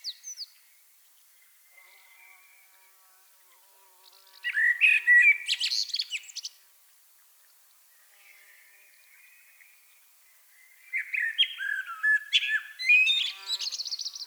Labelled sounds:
Common Blackbird (Turdus merula)
- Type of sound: song